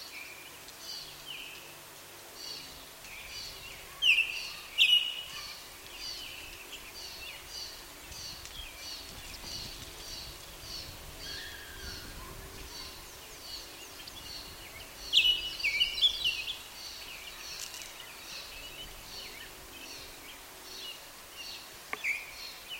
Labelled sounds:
Baltimore Oriole (Icterus galbula)
- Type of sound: song